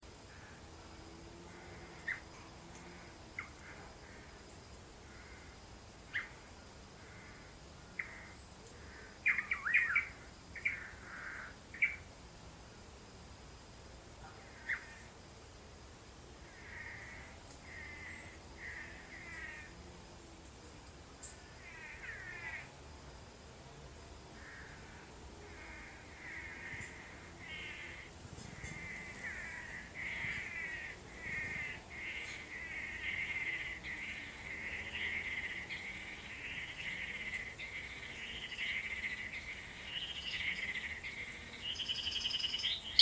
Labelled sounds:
Blue Manakin (Chiroxiphia caudata)
- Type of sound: call, subsong
- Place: Santos, State of São Paulo, Brazil
- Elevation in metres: 440
- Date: 2023-06-18 15:30